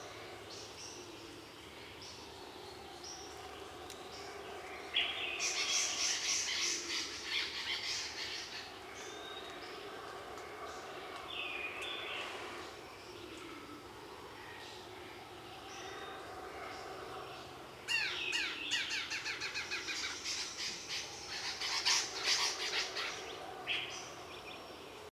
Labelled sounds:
Grey-hooded Flycatcher (Mionectes rufiventris)
- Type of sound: song